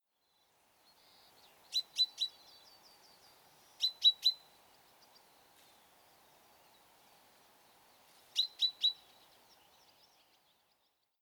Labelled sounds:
Common Chaffinch (Fringilla coelebs)
- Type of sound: call
- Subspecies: coelebs
- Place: Einbi / Enby, Lääne-Nigula Parish, Lääne maakond, Estonia
- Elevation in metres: 10
- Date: 2019-06-24 06:30
- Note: Pink-calls. High pass filter applied